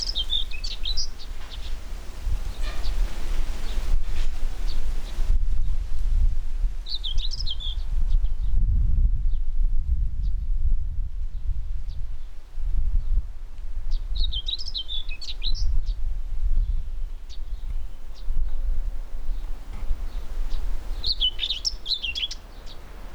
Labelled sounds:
Common Whitethroat (Curruca communis)
- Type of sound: song
- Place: Libramont-Chevigny, Luxembourg, Wallonie, Belgium
- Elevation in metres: 500
- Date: 2020-06-01 14:30